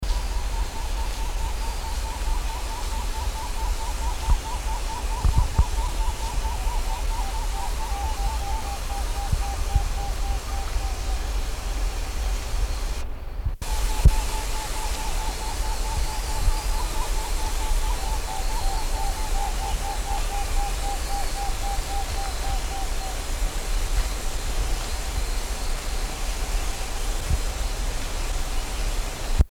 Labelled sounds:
Rufescent Screech Owl (Megascops ingens)
- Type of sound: duet, song
- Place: El Chaco, Ecuador
- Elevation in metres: 1500
- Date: 2005-03-24 18:00